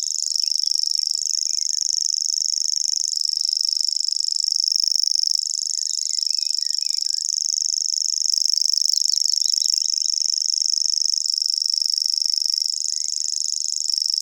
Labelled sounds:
Common Grasshopper Warbler (Locustella naevia)
- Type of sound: song